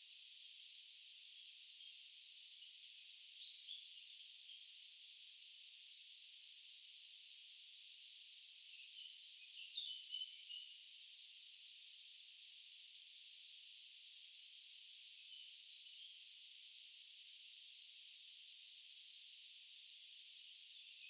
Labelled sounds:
European Robin (Erithacus rubecula)
- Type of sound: call